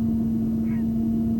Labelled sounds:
Grey Heron (Ardea cinerea)
- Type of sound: flight call, nocturnal flight call
- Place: Arrondissement de Carpentras (near Bédoin), Vaucluse, Provence-Alpes-Côte d'Azur, France
- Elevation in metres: 340
- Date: 2024-02-18 02:00